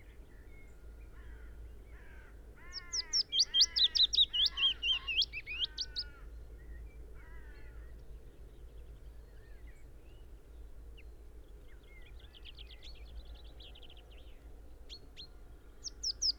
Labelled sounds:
Willow Warbler (Phylloscopus trochilus)
- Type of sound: song